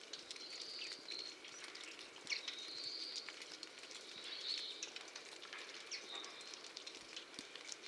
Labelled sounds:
Wallcreeper (Tichodroma muraria)
- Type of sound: call
- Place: Le Reposoir, Haute-Savoie, Auvergne-Rhône-Alpes, France
- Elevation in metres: 1900
- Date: 2020-06-11 07:00